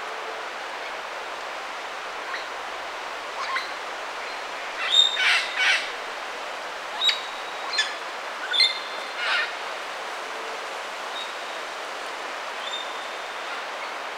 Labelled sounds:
Lilac-crowned Amazon (Amazona finschi)
- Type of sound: call